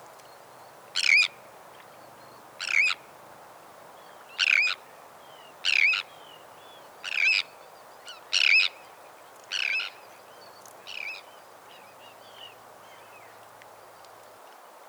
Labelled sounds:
Sandwich Tern (Thalasseus sandvicensis)
- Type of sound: flight call